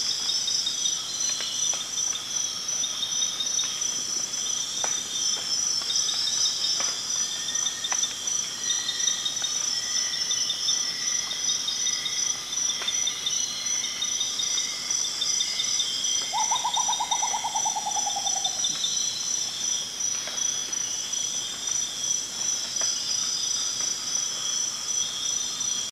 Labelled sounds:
Rufous Potoo (Nyctibius bracteatus)
- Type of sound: song